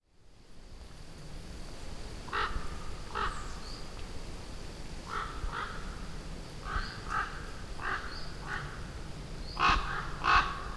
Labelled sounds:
Northern Raven (Corvus corax)
- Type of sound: call
- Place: Naturpark Stromberg-Heuchelberg, Baden-Württemberg, Germany
- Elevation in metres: 400
- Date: 2017-07-18 17:08
- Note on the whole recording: At least two Ravens. First perched, then in flight over forest